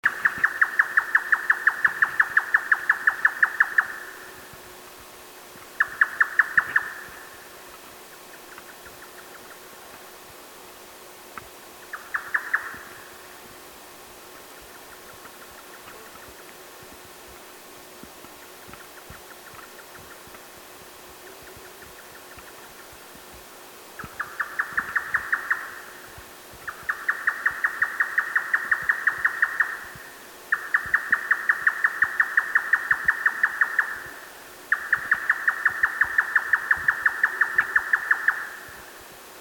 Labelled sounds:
Grey Nightjar (Caprimulgus jotaka)
- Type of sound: song
- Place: Eaglenest WLS - Lama Camp, India
- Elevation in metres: 2300
- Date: 2017-03-02 05:00